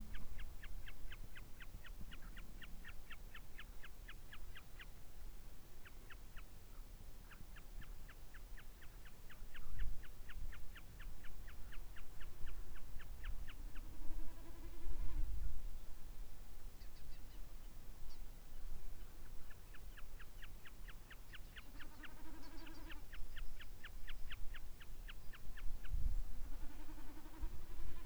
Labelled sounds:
Common Snipe (Gallinago gallinago)
- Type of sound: duet, song
- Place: Pico Gaspar, Angra do Heroísmo, Azores, Portugal
- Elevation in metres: 550
- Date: 2022-05-08 19:39